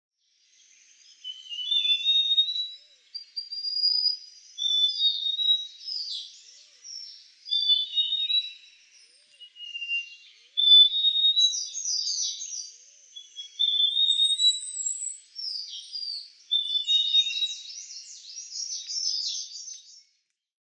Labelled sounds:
Large Niltava (Niltava grandis)
- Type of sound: song
- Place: Shilong - Cherrapunjee rd, Meghalaya, India
- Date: 2018-03-27 09:00